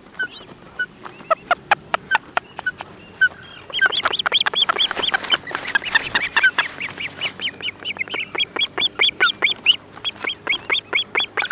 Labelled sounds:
Western Osprey (Pandion haliaetus)
- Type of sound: call